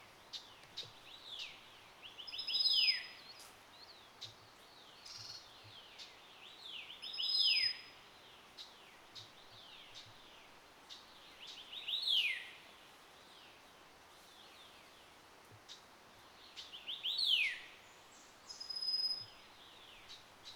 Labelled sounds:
Rufous-faced Warbler (Abroscopus albogularis)
- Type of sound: call, song
- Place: Lalashan, Taiwan
- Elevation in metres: 1600
- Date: 2021-04-06 15:30
- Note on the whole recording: Clear calls with songs interspersed in the recording